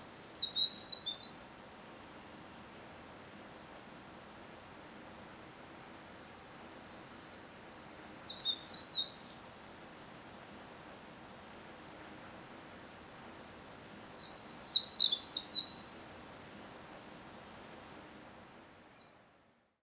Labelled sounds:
Verditer Flycatcher (Eumyias thalassinus)
- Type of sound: song